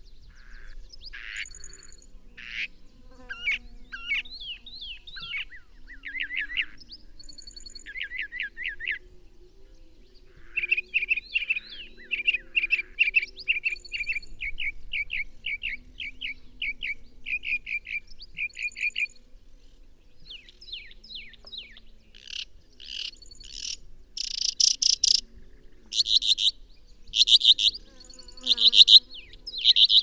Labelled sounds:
Northern Mockingbird (Mimus polyglottos)
- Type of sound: song